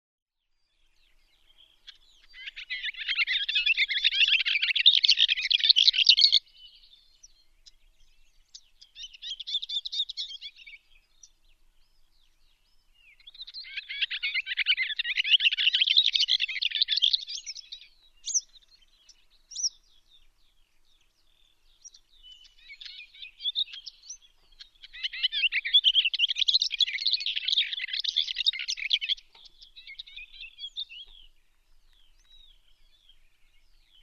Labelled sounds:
Booted Warbler (Iduna caligata)
- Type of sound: song
- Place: Tselinograd, Kazakhstan
- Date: 2023-05-28 06:00